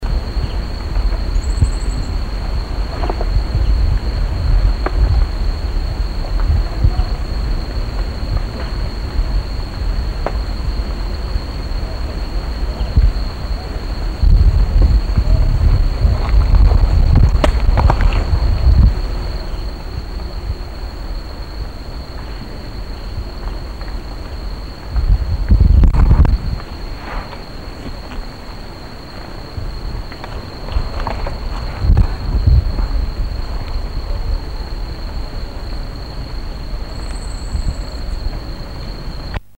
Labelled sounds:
Star-chested Treerunner (Margarornis stellatus)
- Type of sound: song
- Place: Reserva La Serrana (Vereda La Serrana), Anori, Antioquia, Colombia
- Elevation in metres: 1800
- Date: 2000-06-05 16:00
- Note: Bird not seen. 99%. Original recording, longer without cuts